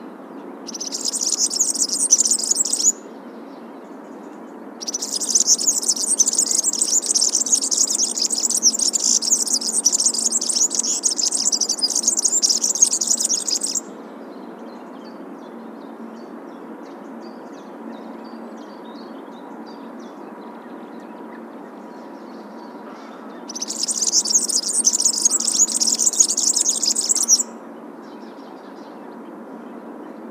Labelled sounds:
European Serin (Serinus serinus)
- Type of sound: song
- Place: S´Albufera, Mallorca, Spain
- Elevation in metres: 0
- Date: 2017-03-10 07:45